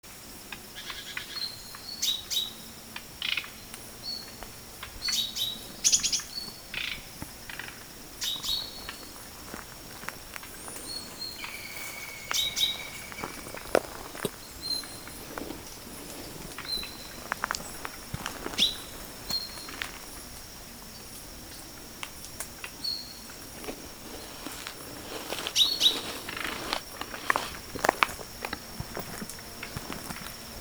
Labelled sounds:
Common Chaffinch (Fringilla coelebs)
- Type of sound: call
- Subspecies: solomkoi
- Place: Abchasia, Pizunda, Georgia
- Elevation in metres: 80
- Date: 2014-08-21 06:30